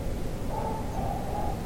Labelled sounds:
Savannah Sparrow (Passerculus sandwichensis)
- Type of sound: flight call, nocturnal flight call
- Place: Dover, Kent County, Delaware, United States
- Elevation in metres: 10
- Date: 2016-05-09 22:30